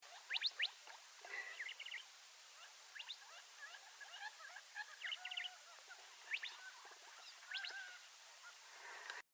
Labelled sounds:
Curve-billed Thrasher (Toxostoma curvirostre)
- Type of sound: call
- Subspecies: celsum
- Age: adult
- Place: Wood Canyon, Peloncillo Mountains, Cochise County, Arizona, United States
- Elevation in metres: 1400
- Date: 2020-10-31 07:52
- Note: not seen; interval shortened at 0:06; individual/territory no 2 recorded on this date; call type like eastern celsum